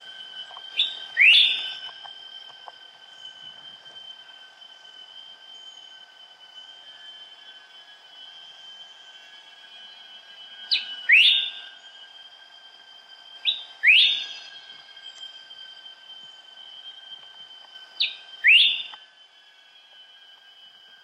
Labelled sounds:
Horsfield's Babbler (Malacocincla sepiaria)
- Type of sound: call
- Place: Kalimantan, Indonesia
- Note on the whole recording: Previously published on AVoCet as AV4240. Certainty: not specifically indicated; recordist normally sees birds recorded and indicates if any question; matches XC cuts. ID determined by: 100%. GPS: very rough estimate; Kalimantan centroid. could be song noise reduction